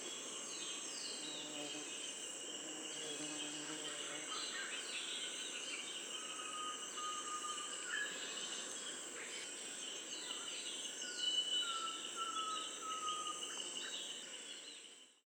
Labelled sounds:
Green-tailed Bristlebill (Bleda eximius)
- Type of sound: song